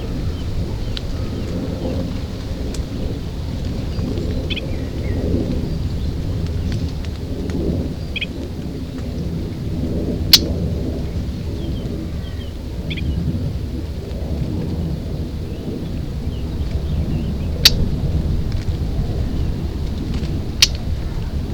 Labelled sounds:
Eurasian Blackcap (Sylvia atricapilla)
- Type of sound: call